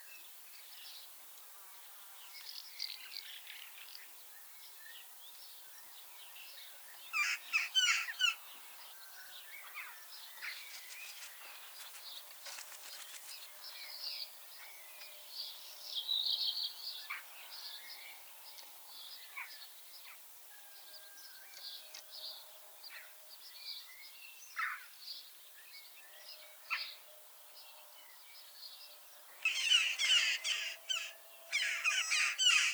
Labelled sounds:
Western Jackdaw (Coloeus monedula)